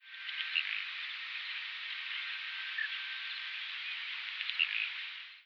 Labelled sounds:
Andean Duck (Oxyura ferruginea)
- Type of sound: alarm call, call
- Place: Tranque La Cadellada, Batuco, Región Metropolitana, Chile
- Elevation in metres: 500
- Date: 2019-08-30 19:30